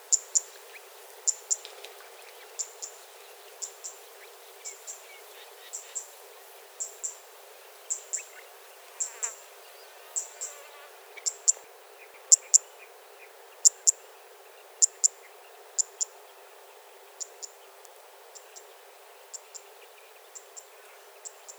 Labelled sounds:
Zitting Cisticola (Cisticola juncidis)
- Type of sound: flight call